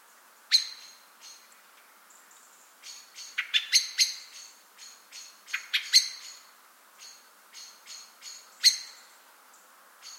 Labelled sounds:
Common Blackbird (Turdus merula)
- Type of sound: call